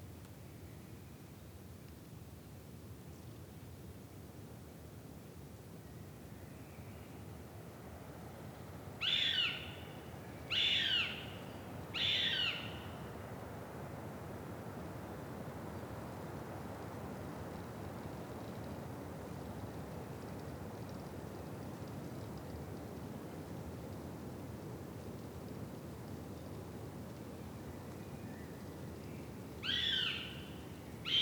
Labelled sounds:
Northern Goshawk (Accipiter gentilis)